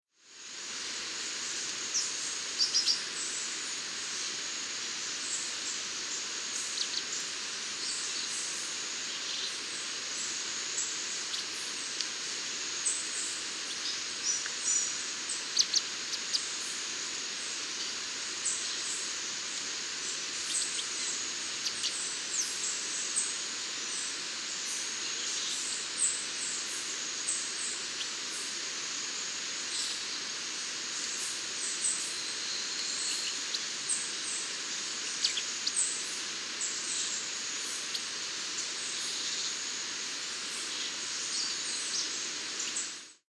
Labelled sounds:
Tawny-capped Euphonia (Euphonia anneae)
- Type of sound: call
- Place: Braulio Carrillo NP, Quebrada Gonzalez HQ, Las Palmas trail, Heredia, Costa Rica
- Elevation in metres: 500
- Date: 2010-03-15 09:15